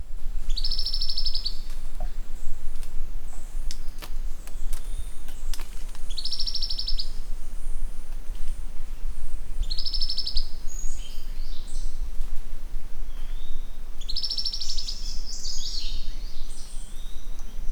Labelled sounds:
Blue-crowned Manakin (Lepidothrix coronata)
- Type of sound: song
- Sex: male
- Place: Rio Caña, Ngäbe-Buglé, Panama
- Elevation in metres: 0
- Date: 2018-09-30 11:01